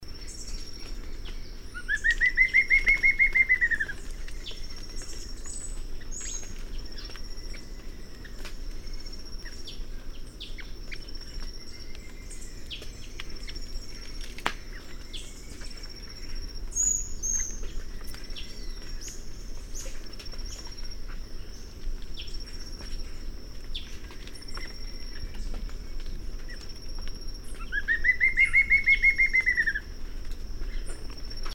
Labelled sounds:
Spot-breasted Antvireo (Dysithamnus stictothorax)
- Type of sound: song
- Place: Ubatuba, SP. Folha Seca, Brazil
- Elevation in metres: 10
- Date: 2007-04-01 07:36